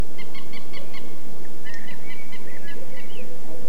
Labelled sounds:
Common Moorhen (Gallinula chloropus)
- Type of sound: nocturnal flight call
- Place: Beaumont-lès-Valence, Drôme, Auvergne-Rhône-Alpes, France
- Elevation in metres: 150
- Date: 2020-04-08 05:06